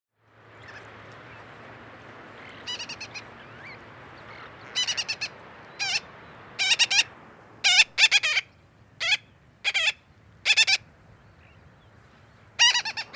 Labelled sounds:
Gull-billed Tern (Gelochelidon nilotica)
- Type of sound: flight call
- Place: Poe Road, Salton Sea, Imperial County, California, United States
- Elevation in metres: -70
- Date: 2015-04-28 10:16
- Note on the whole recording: circled my head